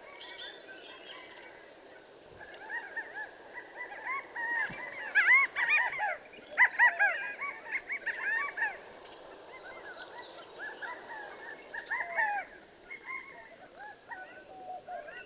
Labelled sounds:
California Quail (Callipepla californica)